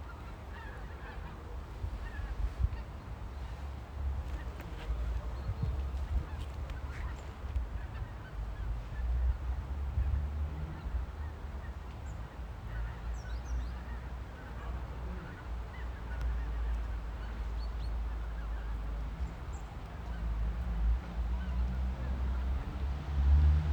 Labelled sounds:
Greater White-fronted Goose (Anser albifrons)
- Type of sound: flight call